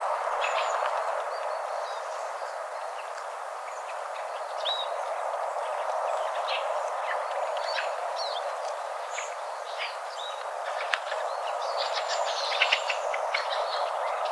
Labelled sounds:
Fieldfare (Turdus pilaris)
- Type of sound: song
- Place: Augsburg, Lech km 47, 0--km 50, 4, Germany
- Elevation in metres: 500
- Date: 2014-01-16 09:30
- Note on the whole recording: in mixed forest, at path of riverside "Lech" -- a little flock of Turdus pilaris